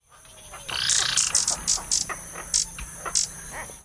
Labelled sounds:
Copper-rumped Hummingbird (Saucerottia tobaci)
- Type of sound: call
- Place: Los Llanos, Apure, Venezuela
- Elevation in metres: 90
- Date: 2008-04-30 00:00